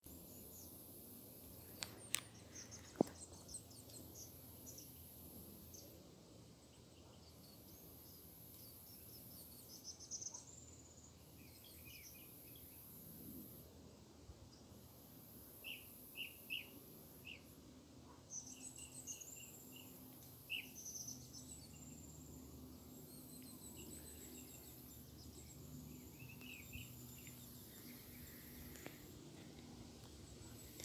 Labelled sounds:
Variegated Fairywren (Malurus lamberti)
- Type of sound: song
- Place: Chermside Hills Reserve (near Chermside West), Brisbane City, Queensland, Australia
- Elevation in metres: 40
- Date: 2020-04-01 10:16